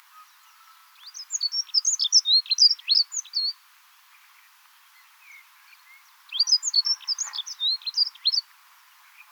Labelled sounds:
Dunnock (Prunella modularis)
- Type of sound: song
- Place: Brandenburg (near Widuchowa), gryfiński, Województwo zachodniopomorskie, Germany
- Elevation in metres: 0
- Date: 2017-04-01 08:11